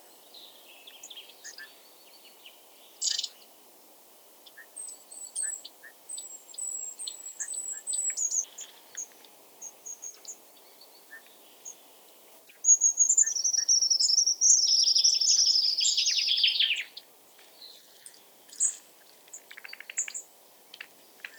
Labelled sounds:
Long-tailed Tit (Aegithalos caudatus)
- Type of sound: song